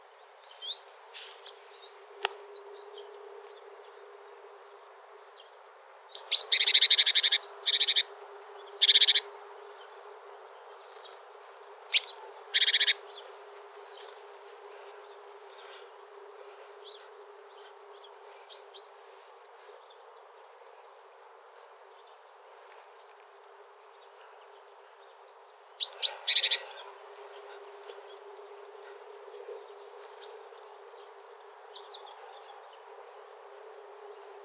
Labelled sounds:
Great Tit (Parus major)
- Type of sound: call
- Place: Bobingen / Schwettinger -in Bayern, Germany
- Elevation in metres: 516
- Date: 2018-09-30